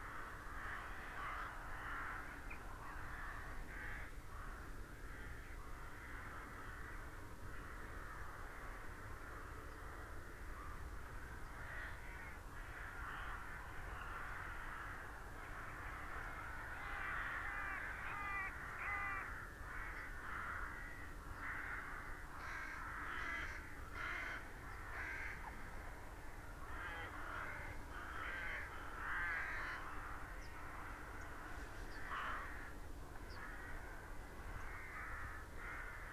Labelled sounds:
Rook (Corvus frugilegus)